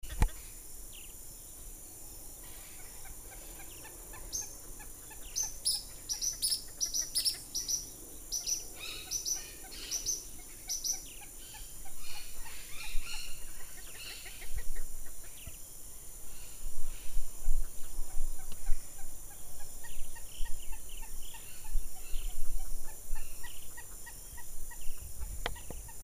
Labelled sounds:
Azure Gallinule (Porphyrio flavirostris)
- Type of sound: call
- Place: Ranch Terre rouge, Mana, French Guiana
- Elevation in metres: 0
- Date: 2020-09-27 09:00